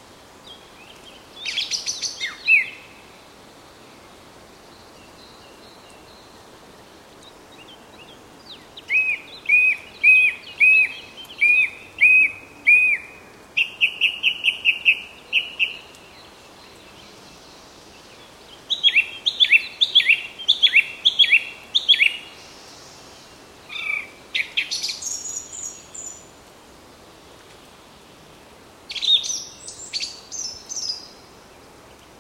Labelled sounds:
Song Thrush (Turdus philomelos)
- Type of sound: song